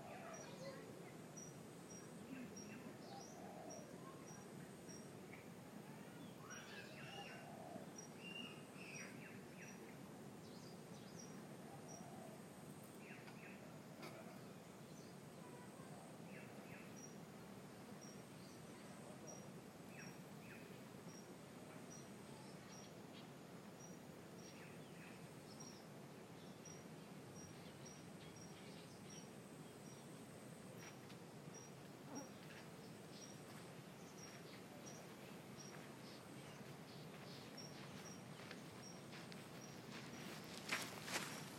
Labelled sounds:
Pale-legged Leaf Warbler (Phylloscopus tenellipes)
- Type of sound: call